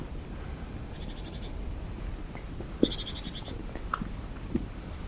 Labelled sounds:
Great Tit (Parus major)
- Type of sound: bird
- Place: Tehran, Shemiranat, Tehran Province, Iran
- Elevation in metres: 2000
- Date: 2016-12-22 10:05